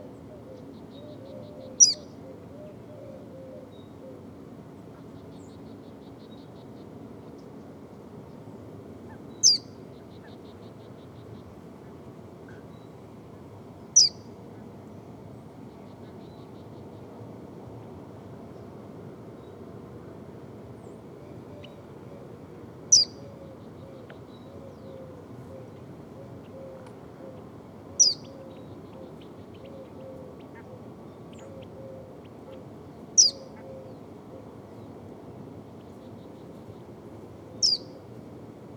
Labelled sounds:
Verdin (Auriparus flaviceps)